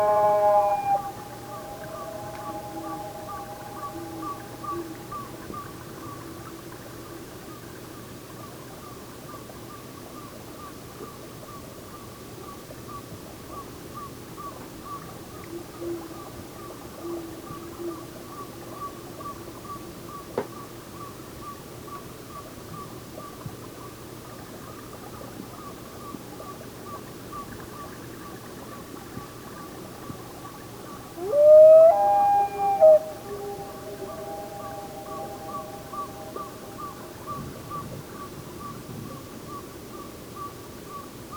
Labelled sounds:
Common Loon (Gavia immer)
- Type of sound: call
- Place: Big Bar Lake, British Columbia, Canada
- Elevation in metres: 1100
- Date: 2019-04-28 23:00